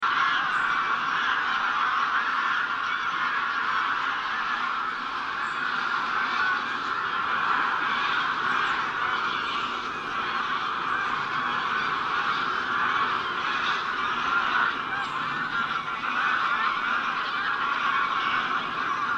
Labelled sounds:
Greylag Goose (Anser anser)
- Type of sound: call
- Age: adult
- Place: Birieux, Ain, Auvergne-Rhône-Alpes, France
- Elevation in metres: 280
- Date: 2019-10-20 08:00